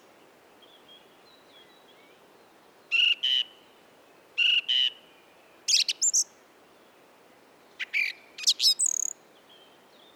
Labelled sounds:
Song Thrush (Turdus philomelos)
- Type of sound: song